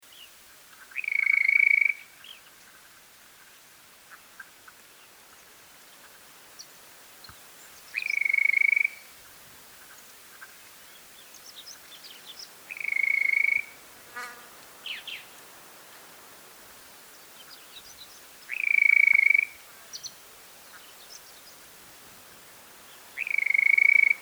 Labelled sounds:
Brubru (Nilaus afer)
- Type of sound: song
- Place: Aledeghi plains, Afar, Ethiopia
- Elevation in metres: 900
- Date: 2015-12-11